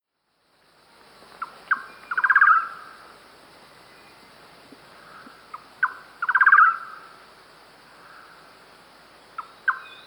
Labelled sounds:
Golden-naped Barbet (Psilopogon pulcherrimus)
- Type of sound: song
- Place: Gunung Alab Tambunan Substation, Crocker Range National Park, Sabah, Malaysia
- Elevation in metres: 1900
- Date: 2017-12-27 10:30